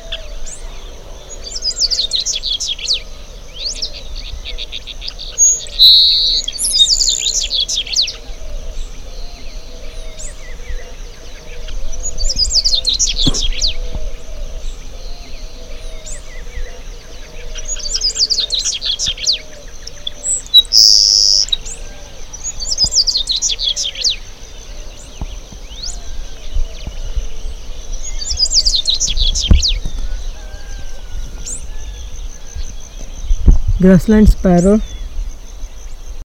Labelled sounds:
Grassland Sparrow (Ammodramus humeralis)
- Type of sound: song